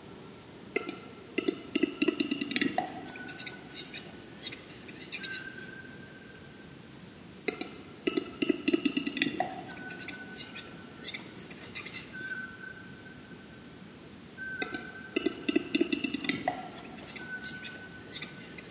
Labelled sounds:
Western Capercaillie (Tetrao urogallus)